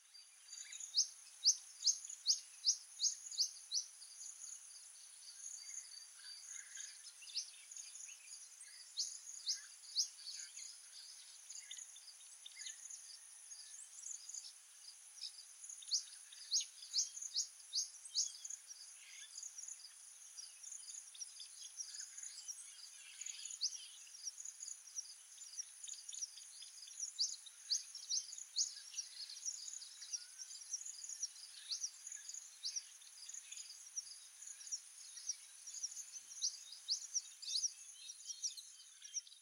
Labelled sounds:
Copper Sunbird (Cinnyris cupreus)
- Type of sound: song
- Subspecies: cupreus
- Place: Diembéring, Oussouye, Casamance, Senegal
- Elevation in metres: 5
- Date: 2016-10-13 07:00